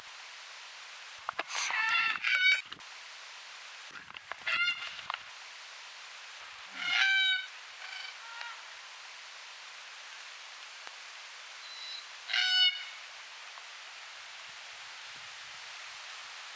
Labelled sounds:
Red-tailed Black Cockatoo (Calyptorhynchus banksii)
- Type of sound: call
- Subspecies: banksii
- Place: Charles Darwin, Darwin Rates Act Area, Northern Territory, Australia
- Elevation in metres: 10
- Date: 2019-08-27 17:00